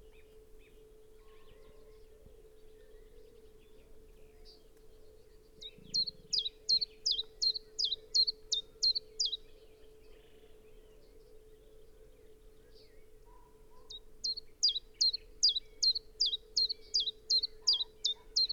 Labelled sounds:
Common Chiffchaff (Phylloscopus collybita)
- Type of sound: song